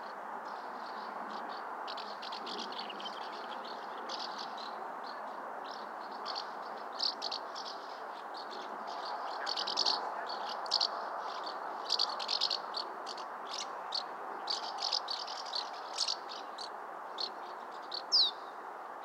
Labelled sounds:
Common House Martin (Delichon urbicum)
- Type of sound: flight call